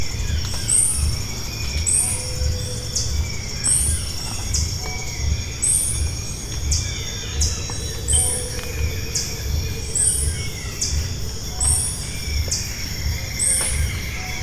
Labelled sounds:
Paradise Tanager (Tangara chilensis)
- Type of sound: song
- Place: Peru CICRA, Madre de Dios, PE, Bolivia
- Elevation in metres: 350
- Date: 2006-08-15 05:35